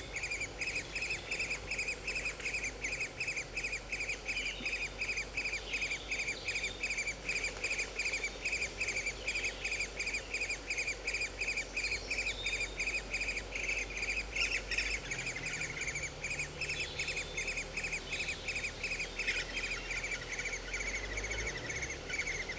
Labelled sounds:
Great Spotted Woodpecker (Dendrocopos major)